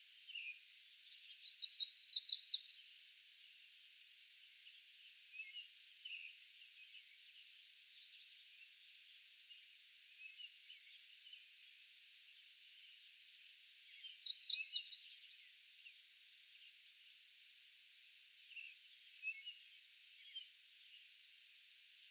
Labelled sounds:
American Yellow Warbler (Setophaga aestiva)
- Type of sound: dawn song